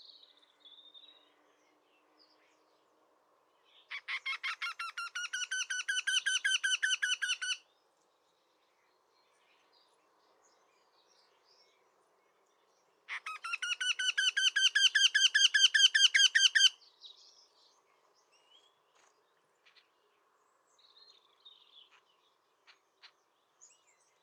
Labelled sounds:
Eurasian Wryneck (Jynx torquilla)